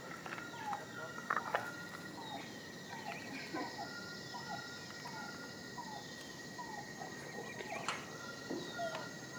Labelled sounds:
Pearly-breasted Cuckoo (Coccyzus euleri)
- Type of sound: song
- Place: Manaus, Amazonas, Brazil
- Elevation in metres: 110
- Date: 2019-08-12 08:30